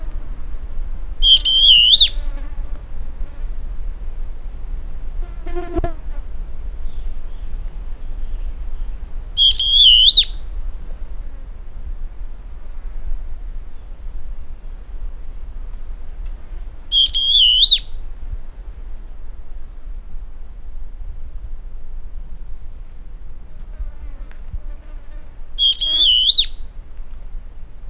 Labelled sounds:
Stripe-backed Antbird (Myrmorchilus strigilatus)
- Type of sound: song
- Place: Macarani, Bahia, Brazil
- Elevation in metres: 320
- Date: 2016-09-25 12:30